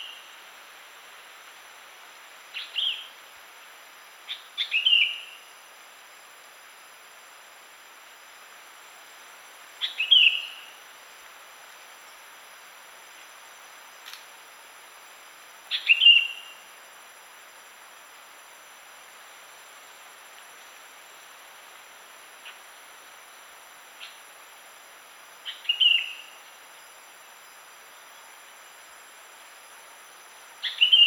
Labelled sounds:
Sooty-headed Bulbul (Pycnonotus aurigaster)
- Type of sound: song